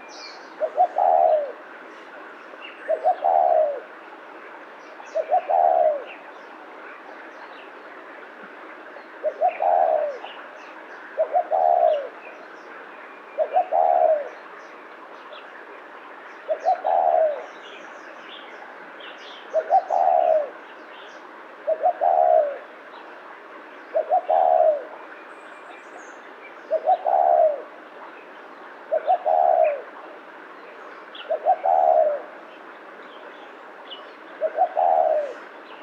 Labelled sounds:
Spotted Dove (Spilopelia chinensis)
- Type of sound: song